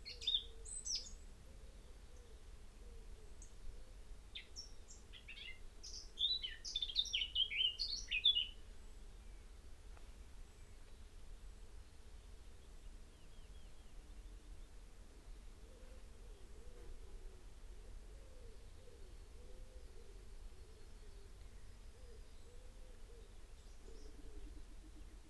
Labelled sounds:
Eurasian Blackcap (Sylvia atricapilla)
- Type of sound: song